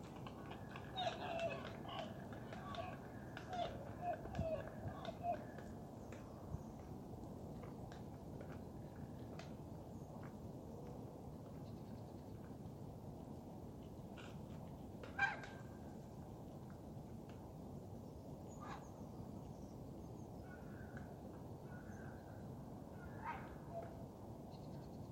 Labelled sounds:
Grey Heron (Ardea cinerea)